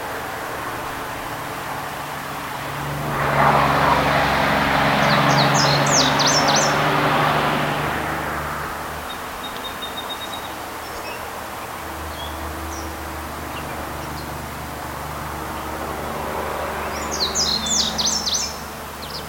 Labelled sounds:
Indigo Bunting (Passerina cyanea)
- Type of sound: subsong